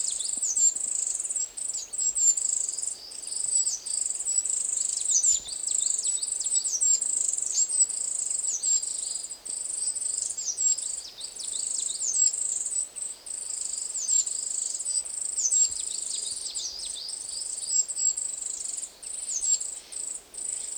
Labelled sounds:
Coal Tit (Periparus ater)